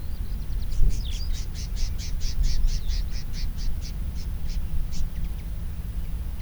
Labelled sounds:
Common Linnet (Linaria cannabina)
- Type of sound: call
- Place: Vezzano, Trentino, Trentino-Alto Adige, Italy
- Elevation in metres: 1600
- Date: 2020-06-06 07:45